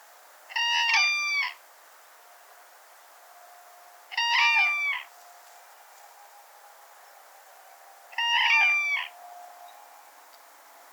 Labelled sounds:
Common Crane (Grus grus)
- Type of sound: call
- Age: adult
- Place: Meissen (near Ebersbach), Saxony, Germany
- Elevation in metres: 130
- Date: 2022-02-12 08:26